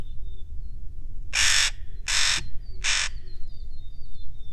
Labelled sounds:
Spotted Nutcracker (Nucifraga caryocatactes)
- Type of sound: call
- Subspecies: macrorhynchos
- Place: Bogdain Khid, Bayanzu'rx, Ulaanbaatar, Mongolia
- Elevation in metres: 1900
- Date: 2023-05-22 06:45